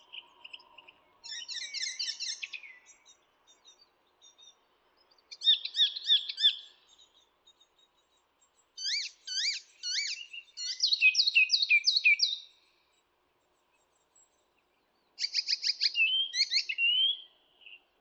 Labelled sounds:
Icterine Warbler (Hippolais icterina)
- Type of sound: song